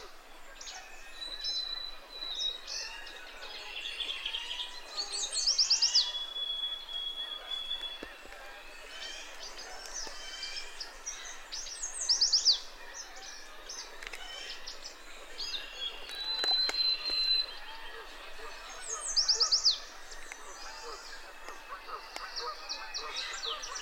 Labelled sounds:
Harris's Sparrow (Zonotrichia querula)
- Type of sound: call, song
- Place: 3 km south of Fishing Lake, Saskatchewan, Canada
- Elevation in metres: 550
- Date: 2013-05-18 07:30
- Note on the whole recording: Song and various calls